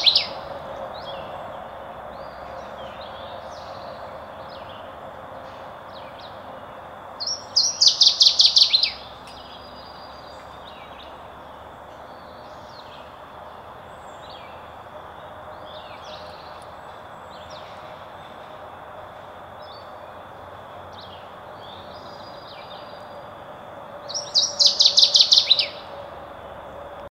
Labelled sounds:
Northern Waterthrush (Parkesia noveboracensis)
- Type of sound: song